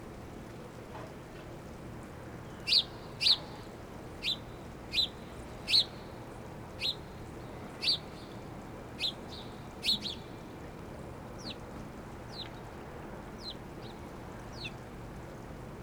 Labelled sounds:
House Sparrow (Passer domesticus)
- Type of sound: call
- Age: adult
- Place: Ocean Breeze Hotel, Bonaire, Netherlands
- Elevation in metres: 0
- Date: 2021-08-04 06:44